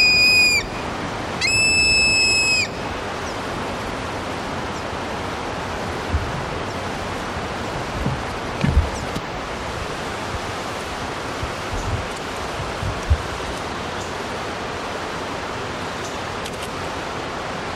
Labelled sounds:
Black-and-chestnut Eagle (Spizaetus isidori)
- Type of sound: call